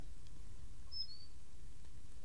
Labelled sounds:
Common Sandpiper (Actitis hypoleucos)
- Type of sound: flight call, nocturnal flight call
- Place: Great Britain (near Hunmanby), North Yorkshire, England, United Kingdom
- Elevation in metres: 60
- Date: 2020-05-02 01:50